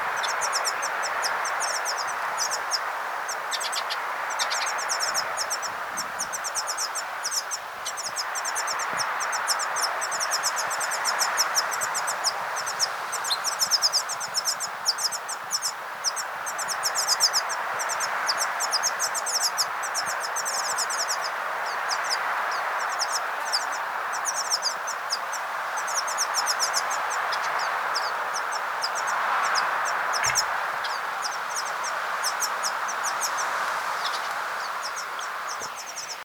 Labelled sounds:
Black-chinned Siskin (Spinus barbatus)
- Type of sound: begging call
- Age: juvenile
- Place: Estacion Biologica Juan Mazar Barnett, Lago Buenos Aires, Santa Cruz, Argentina
- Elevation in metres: 700
- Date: 2018-02-13 12:00
- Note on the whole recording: Juvenile begging for food, about 15ft away